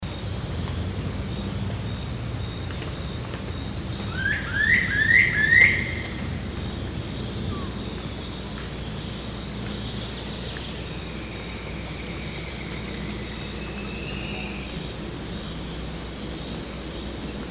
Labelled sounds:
Northern Barred Woodcreeper (Dendrocolaptes sanctithomae)
- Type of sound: song
- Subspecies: sanctithomae
- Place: Pichincha: Río Guaycuyacu, Ecuador
- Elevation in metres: 524
- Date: 2018-04-16 05:56